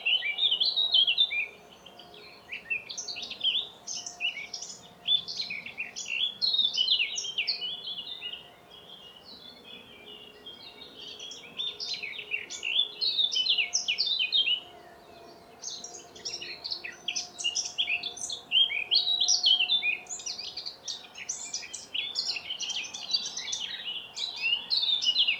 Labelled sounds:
Eurasian Blackcap (Sylvia atricapilla)